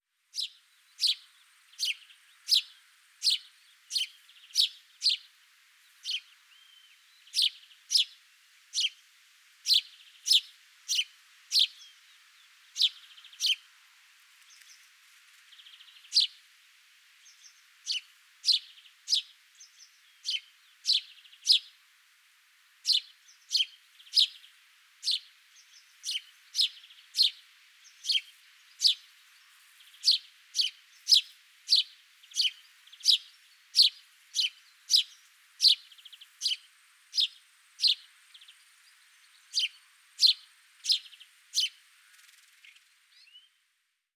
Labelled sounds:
House Sparrow (Passer domesticus)
- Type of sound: call
- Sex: male
- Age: adult
- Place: Comarca de Ávila (near Vega de Santa María), Ávila, Castile and León, Spain
- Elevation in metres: 950
- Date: 2023-06-14 14:25
- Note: Adult male calling from a pine tree